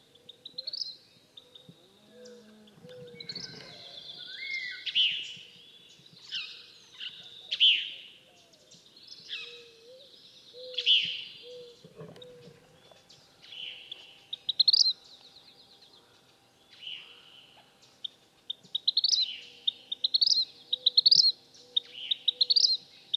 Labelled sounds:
Vermilion Flycatcher (Pyrocephalus obscurus)
- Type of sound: dawn song